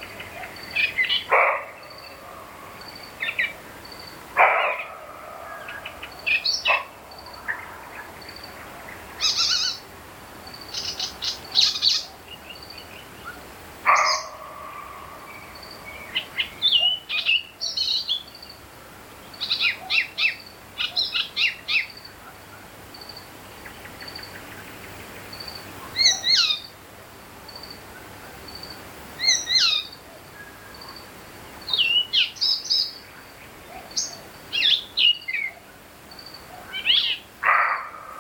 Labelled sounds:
Icterine Warbler (Hippolais icterina)